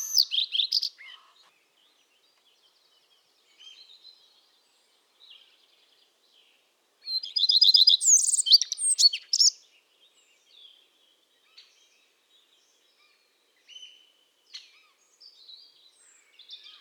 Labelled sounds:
Common Redstart (Phoenicurus phoenicurus)
- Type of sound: song